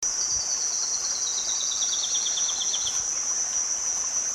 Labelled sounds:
White-breasted Nigrita (Nigrita fusconotus)
- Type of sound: song
- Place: Yala River trail, Kakamega Forest, Kenya
- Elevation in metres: 1575
- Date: 2012-02-29 09:00
- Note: In dense rainforest and second growth along a creek. Identity confirmed by J. Girard and M. St-Michel